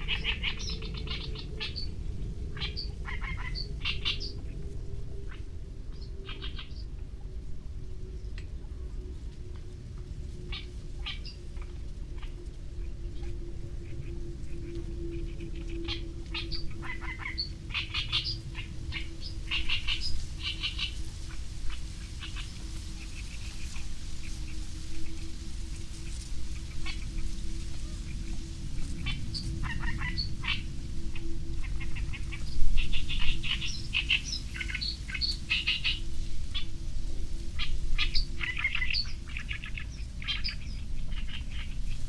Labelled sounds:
Oriental Reed Warbler (Acrocephalus orientalis)
- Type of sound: song